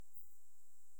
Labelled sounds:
Dark Bush-cricket (Pholidoptera griseoaptera)
- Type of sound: calling song
- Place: Vaals, Vijlen, Groenenweg, Netherlands
- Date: 2017-09-17 01:00